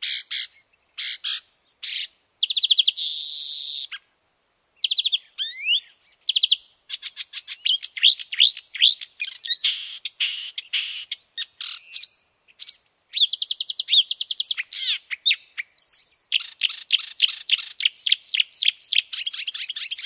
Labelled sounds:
Marsh Warbler (Acrocephalus palustris)